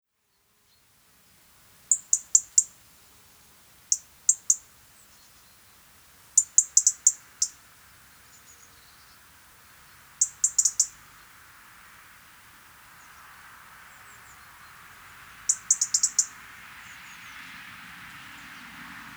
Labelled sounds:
European Robin (Erithacus rubecula)
- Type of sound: alarm call
- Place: Naturpark Stromberg-Heuchelberg, Baden-Württemberg, Germany
- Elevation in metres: 280
- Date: 2014-11-03
- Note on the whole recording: Mild alarm probably caused by my presence. Noon. Hedge between farmland and vineyard